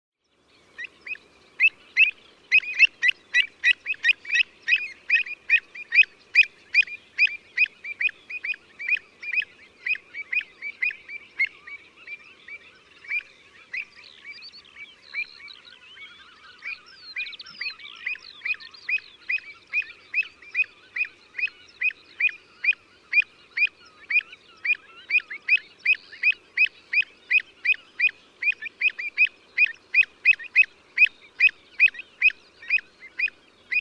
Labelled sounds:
Pied Avocet (Recurvirostra avosetta)
- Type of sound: call
- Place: Scherpenisse, Tholen, Zeeland, Netherlands
- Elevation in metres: 0
- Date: 2019-05-23 08:00